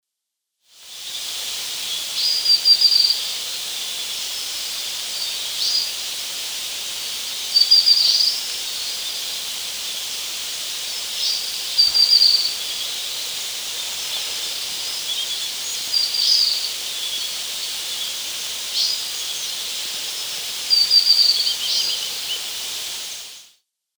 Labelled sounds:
White-browed Fulvetta (Fulvetta vinipectus)
- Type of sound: song
- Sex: male
- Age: adult
- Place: Dhap Kharka camp, Sankhuwasabha (near Yaphu), Koshi, Eastern Development Region, Nepal
- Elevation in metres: 2600
- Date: 1990-03-30 15:30